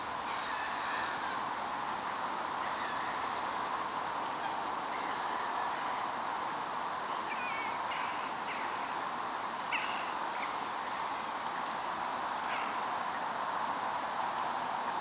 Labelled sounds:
Black-headed Gull (Chroicocephalus ridibundus)